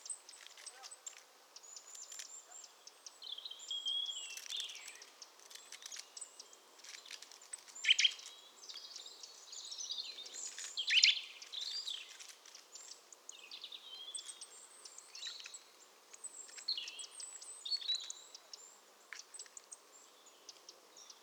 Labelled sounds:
Eurasian Nuthatch (Sitta europaea)